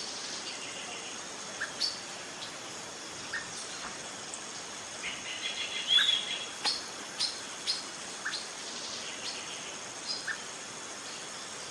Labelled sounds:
Piratic Flycatcher (Legatus leucophaius)
- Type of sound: song